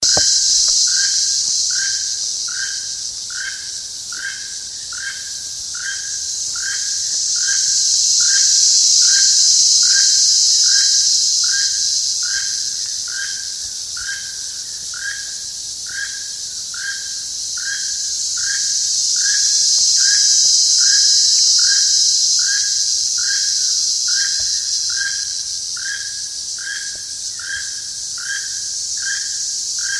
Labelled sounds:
Keel-billed Toucan (Ramphastos sulfuratus)
- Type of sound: call
- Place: Pipeline Road, Panama
- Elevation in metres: 70
- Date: 2014-07-28 08:30